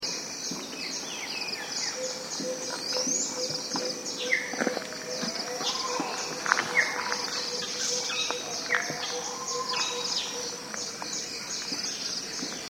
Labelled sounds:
Hairy-breasted Barbet (Tricholaema hirsuta)
- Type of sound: song
- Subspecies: hirsuta
- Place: Bobiri Butterfly Reserve, Ghana
- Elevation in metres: 220
- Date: 2014-03-07 08:00